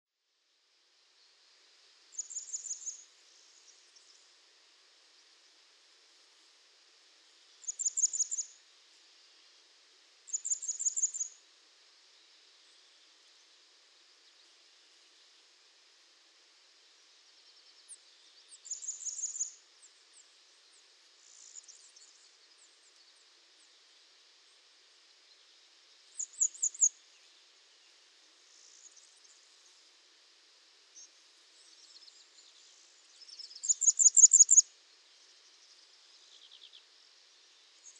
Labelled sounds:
Grey Wagtail (Motacilla cinerea)
- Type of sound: song
- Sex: male
- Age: adult
- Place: La Cueta, León, Spain
- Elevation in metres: 1500
- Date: 2021-06-15 11:00